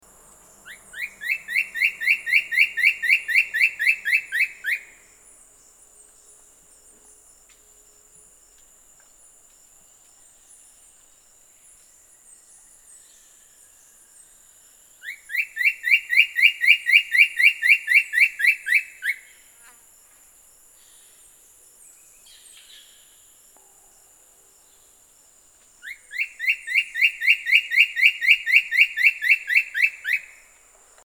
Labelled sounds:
Cocoa Woodcreeper (Xiphorhynchus susurrans)
- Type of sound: song
- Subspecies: costaricensis
- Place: Rincon, Puntarenas, Costa Rica
- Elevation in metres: 20
- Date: 2011-02-06 15:40